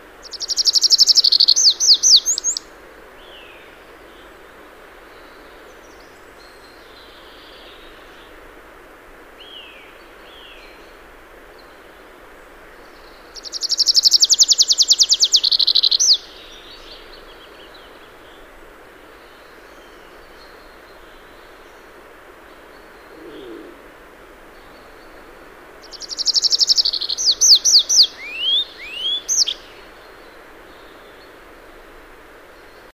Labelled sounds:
Tree Pipit (Anthus trivialis)
- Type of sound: song